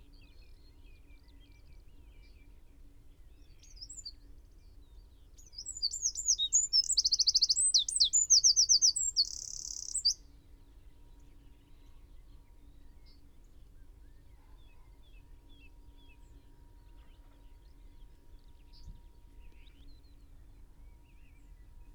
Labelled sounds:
Eurasian Wren (Troglodytes troglodytes)
- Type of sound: song